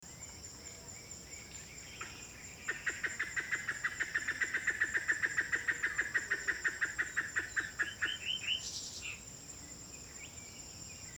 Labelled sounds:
White-browed Coucal (Centropus superciliosus)
- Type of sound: alarm call
- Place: Samia Hills central, Busia County, Kenya
- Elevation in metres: 1400
- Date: 2020-03-03 18:20